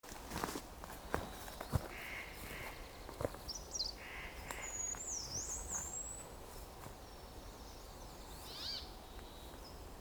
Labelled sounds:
Greenish Warbler (Phylloscopus trochiloides)
- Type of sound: call
- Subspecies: viridanus
- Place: Gorod Noyabr'sk, Yamalo-Nenetskiy, Russian Federation
- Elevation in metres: 90
- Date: 2018-06-12 09:00